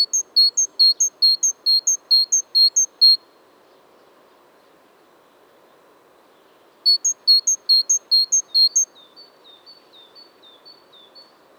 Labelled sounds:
Great Tit (Parus major)
- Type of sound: song